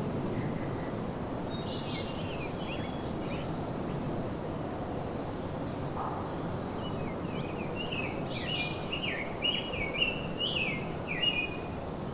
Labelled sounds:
Black-headed Grosbeak (Pheucticus melanocephalus)
- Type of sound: song